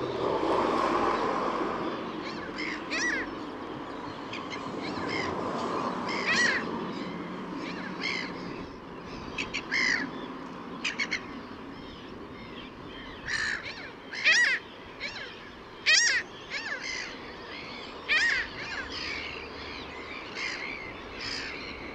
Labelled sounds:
Mediterranean Gull (Ichthyaetus melanocephalus)
- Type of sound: flight call